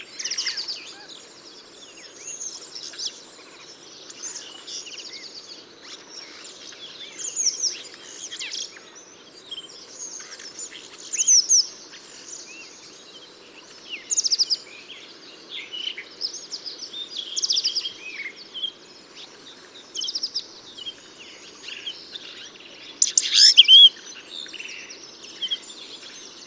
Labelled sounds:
Blue Rock Thrush (Monticola solitarius)
- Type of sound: song